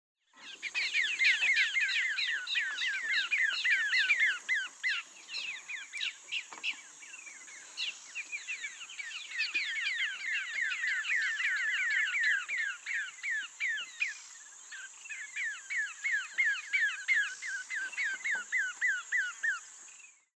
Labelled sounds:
Striated Babbler (Argya earlei)
- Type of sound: call
- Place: Manas National Park, Assam, India
- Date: 2018-04-09 08:00